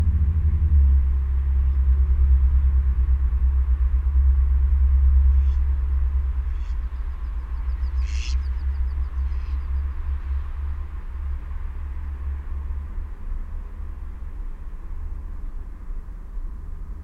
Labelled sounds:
Mallard (Anas platyrhynchos)
- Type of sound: nocturnal flight call
- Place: Great Britain, North Yorkshire, England, United Kingdom
- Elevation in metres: 30
- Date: 2021-04-11 01:00